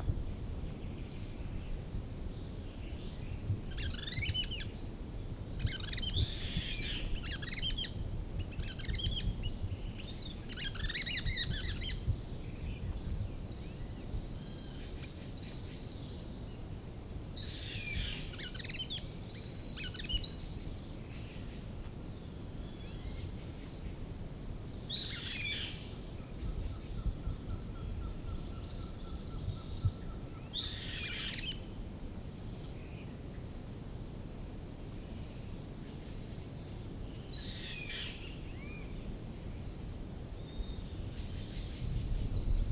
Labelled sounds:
Crested Becard (Pachyramphus validus)
- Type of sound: call